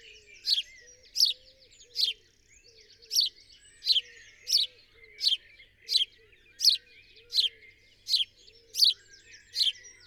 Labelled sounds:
House Sparrow (Passer domesticus)
- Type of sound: call